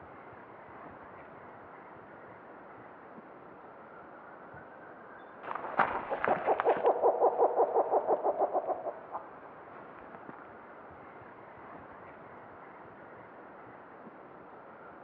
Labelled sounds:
Rufous-legged Owl (Strix rufipes)
- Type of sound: call
- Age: adult
- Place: Cochamo (near Factoria), Llanquihue, Los Lagos, Chile
- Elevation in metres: 1100
- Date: 2023-11-04 21:20
- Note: Single call after long wait from single individual perched high in tree in woods